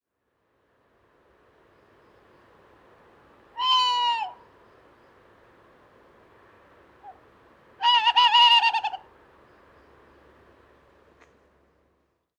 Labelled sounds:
Tawny Owl (Strix aluco)
- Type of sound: song
- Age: adult
- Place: Vega de Toledo (near Toledo), Toledo, Castile-La Mancha, Spain
- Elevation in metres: 440
- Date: 2023-12-06 07:30
- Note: Tawny owl singing in a pine tree nex to to the river in a urban park